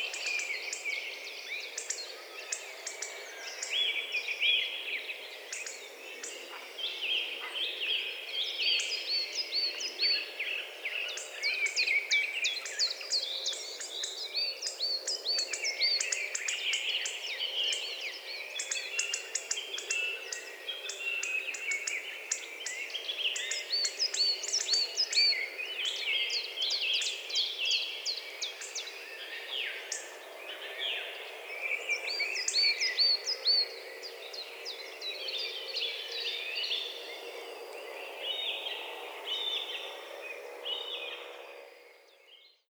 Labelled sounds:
Hawfinch (Coccothraustes coccothraustes)
- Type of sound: alarm call